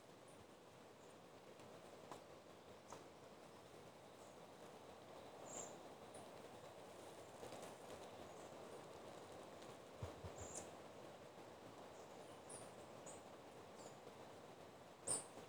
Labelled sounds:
Cedar Waxwing (Bombycilla cedrorum)
- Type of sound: aberrant, call
- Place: Panamá, Panamá, Panamá, Panama
- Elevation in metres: 800
- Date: 2020-12-16 12:30